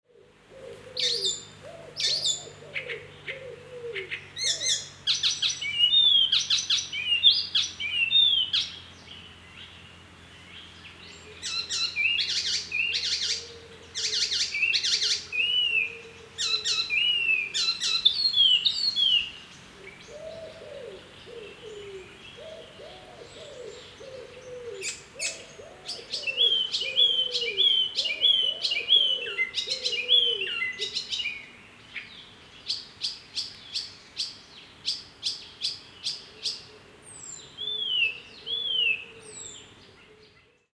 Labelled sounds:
Icterine Warbler (Hippolais icterina)
- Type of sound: song
- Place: Zemaitija National Park, Plungės rajono savivaldybė, Telšių apskritis, Lithuania
- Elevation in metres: 150
- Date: 2012-07-12 06:00